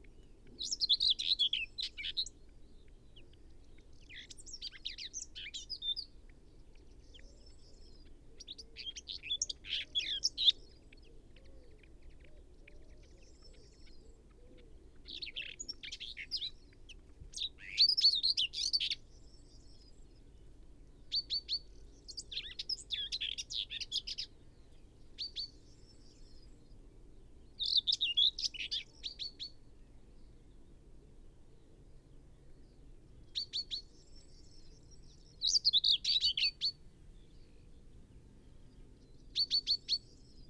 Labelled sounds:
Common Whitethroat (Curruca communis)